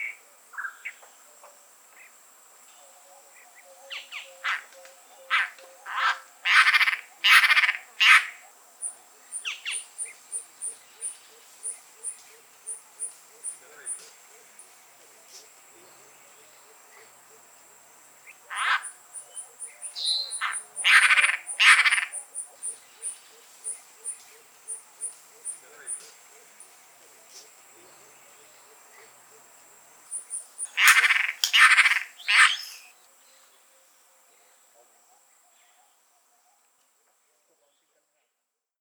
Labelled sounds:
Broad-billed Roller (Eurystomus glaucurus)
- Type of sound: call